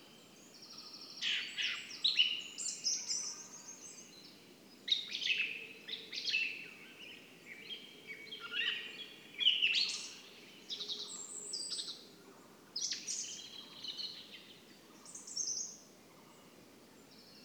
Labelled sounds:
Song Thrush (Turdus philomelos)
- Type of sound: song